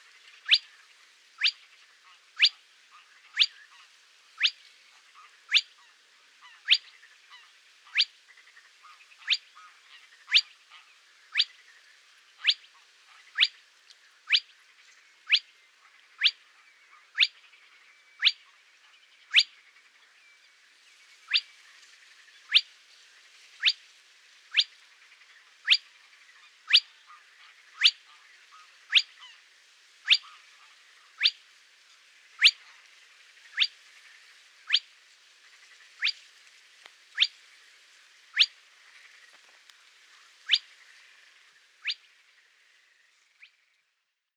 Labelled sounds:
Spotted Crake (Porzana porzana)
- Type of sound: song